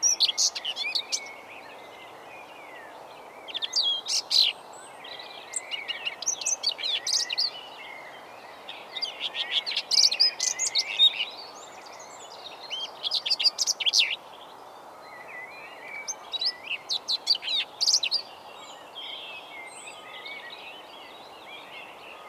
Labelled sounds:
Common Whitethroat (Curruca communis)